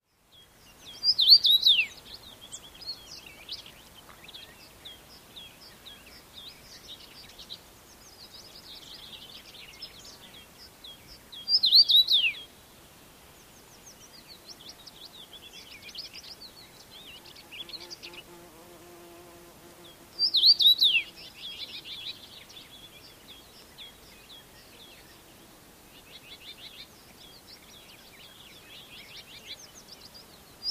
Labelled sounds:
Common Rosefinch (Carpodacus erythrinus)
- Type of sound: song
- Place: Estonia (Allika - Panga), Estonia
- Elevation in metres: 1
- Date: 2011-06-05 09:44